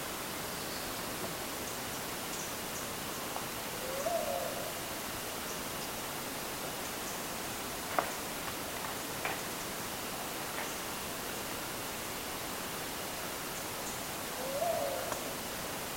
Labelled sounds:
African Wood Owl (Strix woodfordii)
- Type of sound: call